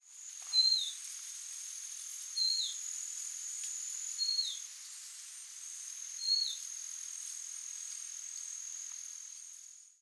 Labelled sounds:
Siberian Rubythroat (Calliope calliope)
- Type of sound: call
- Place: Nam Kham Nature Reserve, Chiang Saen District, Chiang Rai, Thailand
- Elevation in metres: 360
- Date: 2021-12-26 13:30